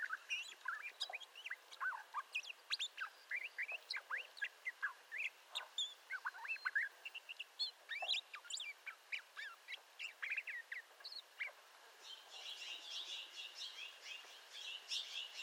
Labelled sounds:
Curve-billed Thrasher (Toxostoma curvirostre)
- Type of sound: whisper song